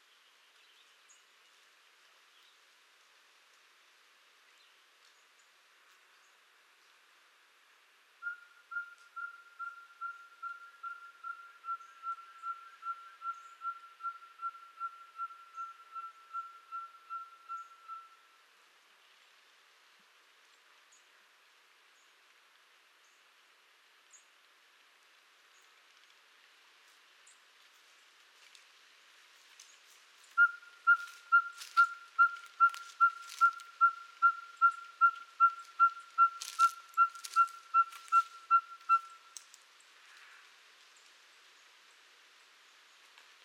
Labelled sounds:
Colima Pygmy Owl (Glaucidium palmarum)
- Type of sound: song